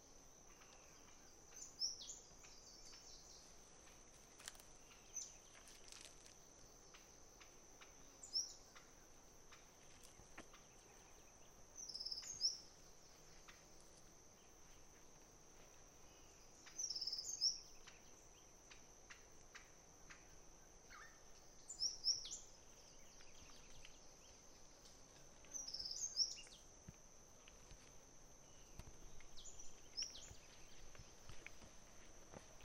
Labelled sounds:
White-winged Tanager (Piranga leucoptera)
- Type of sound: song